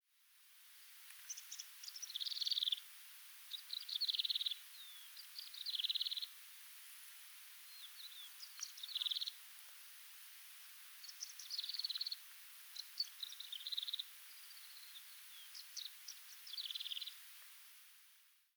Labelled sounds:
Streaked Scrub Warbler (Scotocerca inquieta)
- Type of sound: song
- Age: adult
- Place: Geno protected area, Iran
- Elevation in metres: 950
- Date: 2019-04-29 09:00